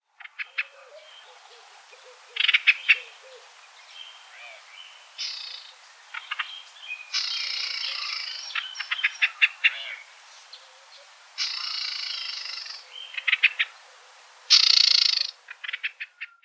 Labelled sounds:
Chestnut-vented Warbler (Curruca subcoerulea)
- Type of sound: call
- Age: adult
- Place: City of Matlosana (near Klerksdorp), Southern DC, North West, South Africa
- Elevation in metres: 1300
- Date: 2020-05-07 15:00
- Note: Bird calling from Monkey-thorn tree in suburban garden